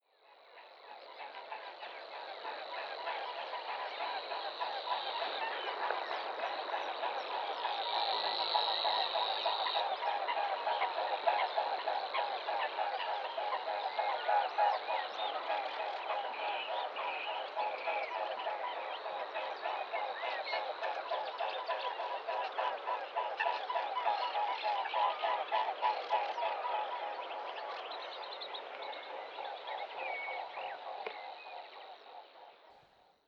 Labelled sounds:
Mute Swan (Cygnus olor)
- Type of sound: wing noise
- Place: Carentan les Marais, Manche, Normandie, France
- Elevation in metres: 0
- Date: 2019-04-28 21:00
- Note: Zoom H6 and Sennheiser ME67. Flying